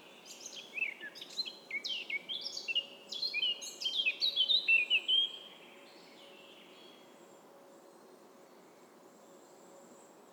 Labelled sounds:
Eurasian Blackcap (Sylvia atricapilla)